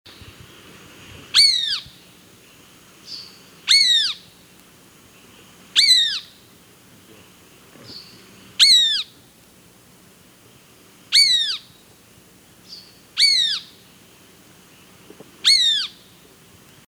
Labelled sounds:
Great Kiskadee (Pitangus sulphuratus)
- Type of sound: call
- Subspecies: sulphuratus
- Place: Sucumbíos: 'La Selva Jungle Lodge', n bank Río Napo, Ecuador
- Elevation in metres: 230
- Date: 1992-09-10 15:40